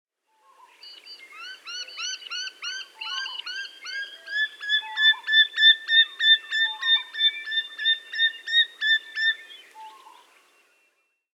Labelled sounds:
Yellow-throated Miner (Manorina flavigula)
- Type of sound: call
- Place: Mount Wood Homestead area, Sturt NP, New South Wales, Australia
- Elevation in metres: 130
- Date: 2020-08-28 07:00